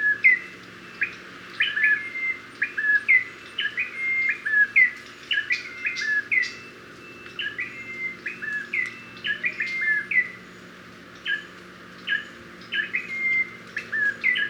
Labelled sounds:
Rufous-tailed Tailorbird (Orthotomus sericeus)
- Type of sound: song